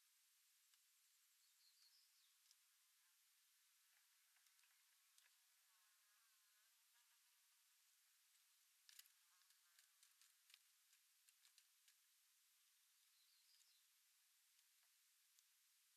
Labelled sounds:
Black-throated Grey Warbler (Setophaga nigrescens)